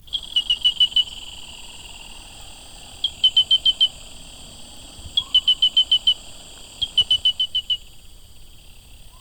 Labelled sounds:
Grey-breasted Crake (Laterallus exilis)